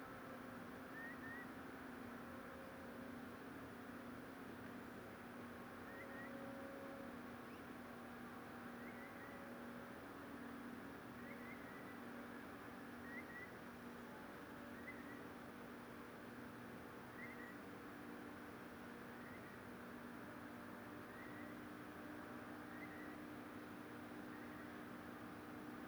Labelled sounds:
Eurasian Curlew (Numenius arquata)
- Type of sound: nocturnal flight call
- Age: adult
- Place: Hel, Powiat pucki, Pomorskie, Poland
- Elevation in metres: 0
- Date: 2023-04-14 03:00
- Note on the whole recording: Please id the call recorded during NFC session